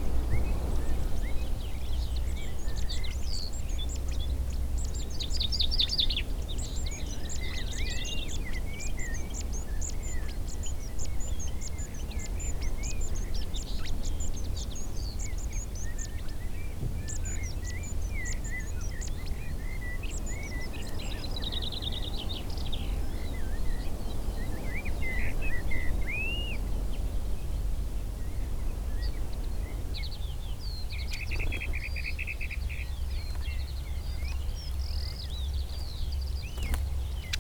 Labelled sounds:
Long-tailed Tit (Aegithalos caudatus)